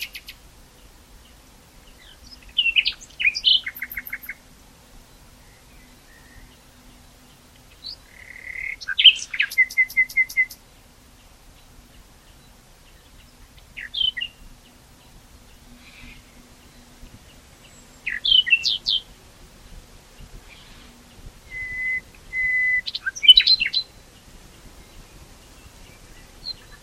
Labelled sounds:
Common Nightingale (Luscinia megarhynchos)
- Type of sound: song